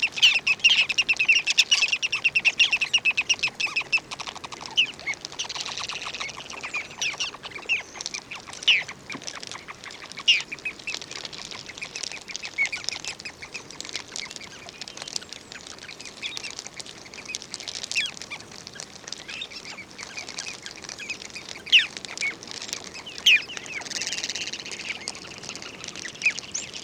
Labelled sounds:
Ruddy Turnstone (Arenaria interpres)